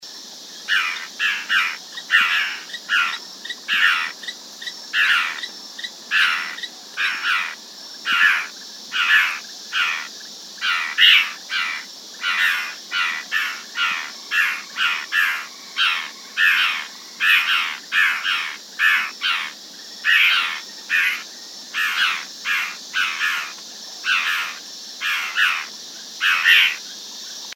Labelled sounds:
Riparian Antbird (Cercomacroides fuscicauda)
- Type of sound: call
- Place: Shiripuno Amazon Lodge, Huaorani reserve, border of Orellana and Pastaza, Ecuador
- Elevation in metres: 220
- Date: 2007-05-10 17:21
- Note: Calls from a pair moving through rank vegetation by the river edge